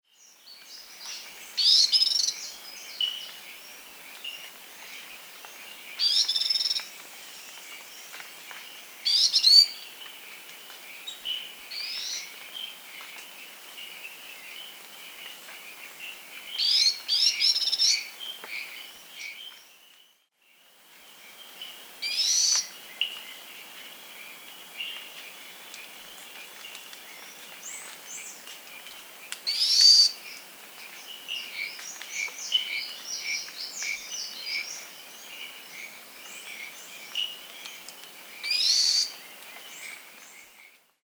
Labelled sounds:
White-banded Tyrannulet (Mecocerculus stictopterus)
- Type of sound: call, song
- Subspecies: stictopterus
- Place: Esmeraldas: Cayapachupa, Cordillera de Toisán, Cotacachi-Cayapas Ecological Reserve, Ecuador
- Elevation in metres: 3100